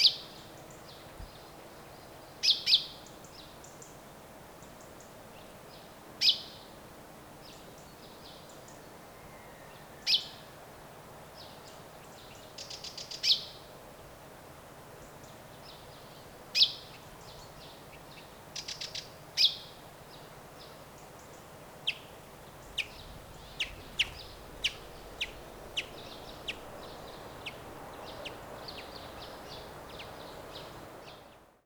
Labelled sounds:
Common Chaffinch (Fringilla coelebs)